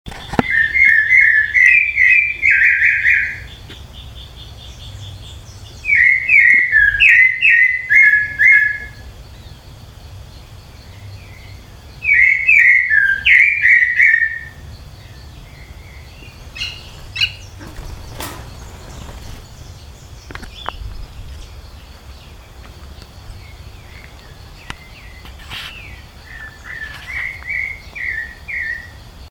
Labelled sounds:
Pale-breasted Thrush (Turdus leucomelas)
- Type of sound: song
- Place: Puerto Lopez, Rio Humea (meta), Colombia
- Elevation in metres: 100
- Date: 2010-10-11 06:03